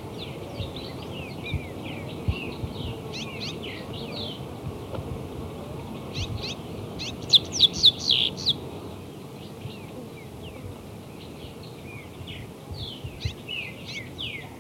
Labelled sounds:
Drab Seedeater (Sporophila simplex)